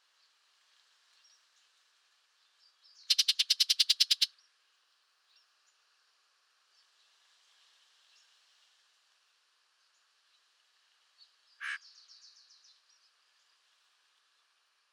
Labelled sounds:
Yellow-breasted Chat (Icteria virens)
- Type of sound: song